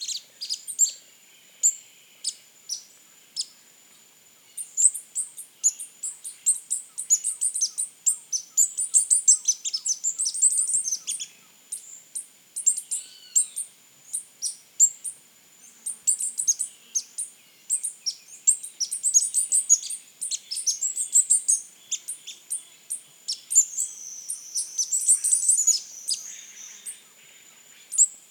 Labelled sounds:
Opal-rumped Tanager (Tangara velia)